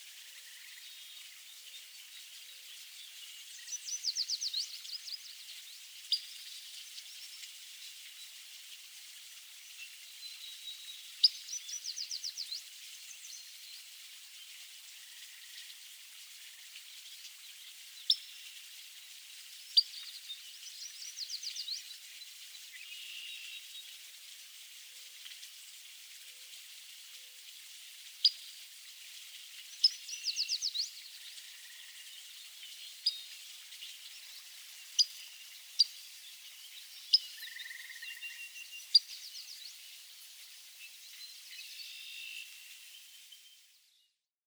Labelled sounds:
Solitary Sandpiper (Tringa solitaria)
- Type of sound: call